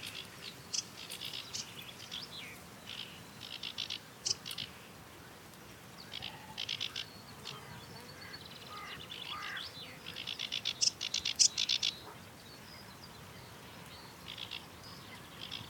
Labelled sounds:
Sedge Warbler (Acrocephalus schoenobaenus)
- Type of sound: song